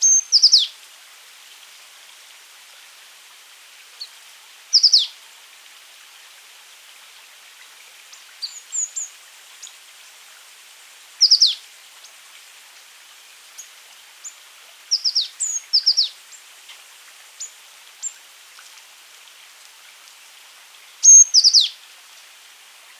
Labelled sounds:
Azure Tit (Cyanistes cyanus)
- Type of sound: call